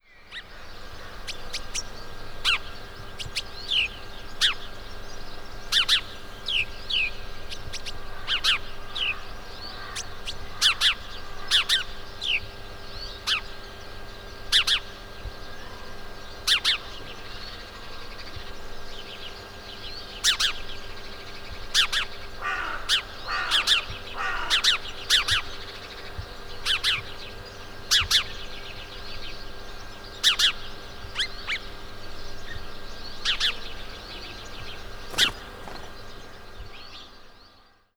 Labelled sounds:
House Sparrow (Passer domesticus)
- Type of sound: call, song
- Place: Valencia de Don Juan (near Fontanil de los Oteros), León, Castilla y León, Spain
- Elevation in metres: 800
- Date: 2024-02-16 12:50